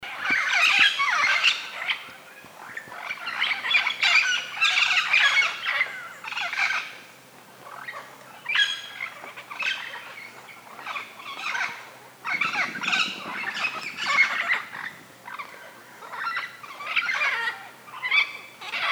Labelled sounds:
Scaly-naped Amazon (Amazona mercenarius)
- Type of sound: call
- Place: Below Mashiramo, Cesar, Colombia
- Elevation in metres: 2300
- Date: 2022-11-13 06:06
- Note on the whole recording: Large flock in the tops of trees in tall forest, unfortunately in fog. Presumed to be this species